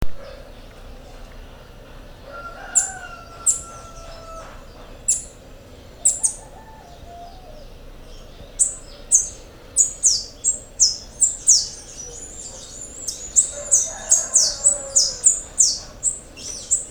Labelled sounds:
Orange-headed Tanager (Thlypopsis sordida)
- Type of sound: call
- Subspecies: chrysopis
- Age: adult
- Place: Leticia, Leticia, Amazonas, Colombia
- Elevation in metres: 94
- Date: 2018-09-29 08:00
- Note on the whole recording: Su encontraron tres individuos de la especie (dos adultos y un sub-adulto), forrajeando en un árbol de Ojé, en el patio trasero de mi residencia en la zona urbana de la ciudad de Leticia, Amazonas